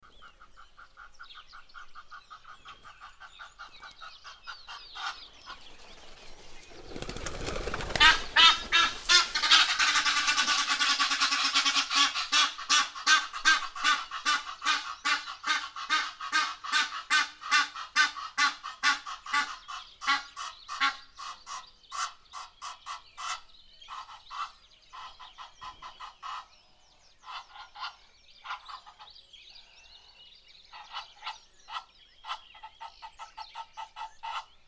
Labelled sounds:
Egyptian Goose (Alopochen aegyptiaca)
- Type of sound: call, flight call
- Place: Mmabolela Reserve, Limpopo, South Africa
- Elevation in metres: 750
- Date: 2014-11-20 06:45
- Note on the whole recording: Egyptian Geese flying in from the savannah and loudly landing in a waterhole. I was not present at the time of recording as this is part of a 13 hour recording where I left my microphones by the waterhole overnight